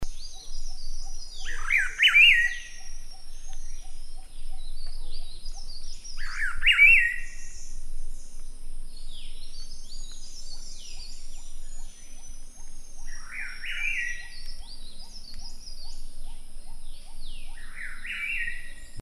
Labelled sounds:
Malayan Laughingthrush (Trochalopteron peninsulae)
- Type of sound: song
- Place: Fraser's Hill, Pahang, Malaysia
- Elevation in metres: 1150
- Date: 2011-06-12 08:10